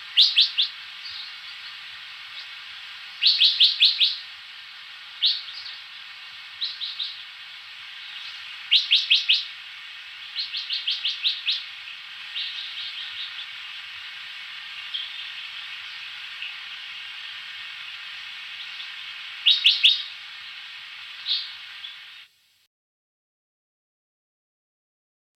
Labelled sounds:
Black-capped Bulbul (Rubigula melanicterus)